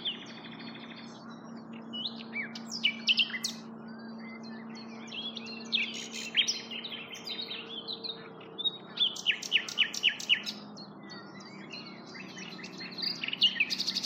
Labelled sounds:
Common Nightingale (Luscinia megarhynchos)
- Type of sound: song